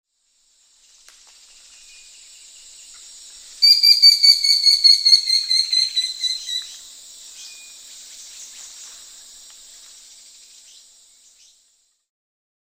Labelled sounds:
Maroon Woodpecker (Blythipicus rubiginosus)
- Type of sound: call
- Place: Borneo Rainforest Lodge, Sabah, Borneo, Malaysia
- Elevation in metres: 240